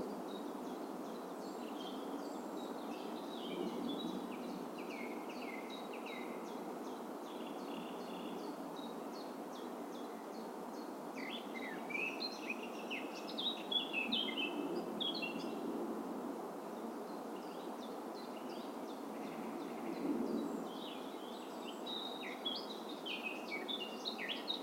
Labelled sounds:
Eurasian Blackcap (Sylvia atricapilla)
- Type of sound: song